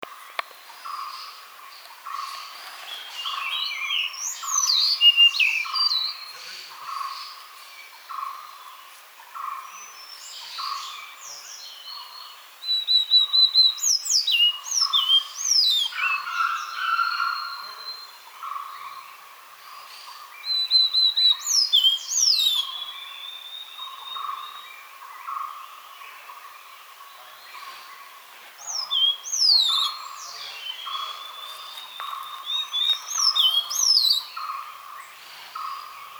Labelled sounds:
White-bellied Blue Robin (Sholicola albiventris)
- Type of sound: song
- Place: Kanthalloor, Idukki, Kerala, India
- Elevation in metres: 2100
- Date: 2018-02-06 09:30
- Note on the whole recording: A different bird from XC404469. This bird was heard about 100 meters further along forest trail overlooking shola grasslands 50 meters below. Bird in on edge of bushes about 2 meters above ground and 5 meters distant